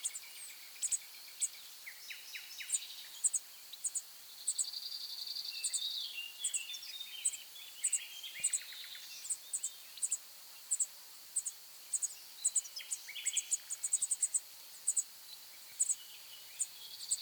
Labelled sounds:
Cirl Bunting (Emberiza cirlus)
- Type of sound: begging call